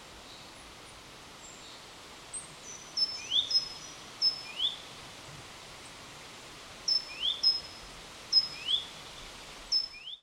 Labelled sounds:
Great Tit (Parus major)
- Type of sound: song